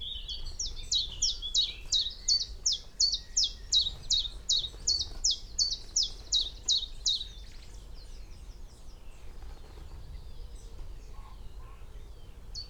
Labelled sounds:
Common Chiffchaff (Phylloscopus collybita)
- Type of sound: song